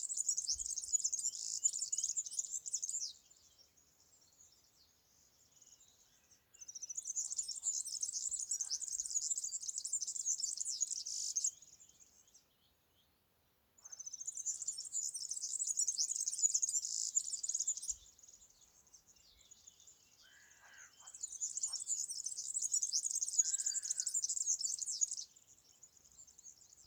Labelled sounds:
European Serin (Serinus serinus)